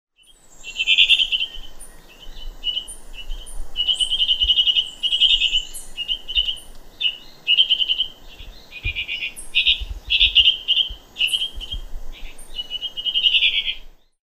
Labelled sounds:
Russet-crowned Warbler (Myiothlypis coronata)
- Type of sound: song
- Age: adult
- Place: Mindo, Pichincha, Ecuador
- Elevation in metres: 2050
- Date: 2020-02-25 09:00